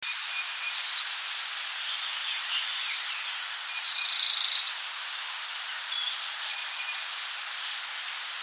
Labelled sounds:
Pine Warbler (Setophaga pinus)
- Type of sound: song
- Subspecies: pinus
- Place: Twin Lakes Creek, Cumming, Georgia, United States
- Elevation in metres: 314
- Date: 2009-05-31 07:30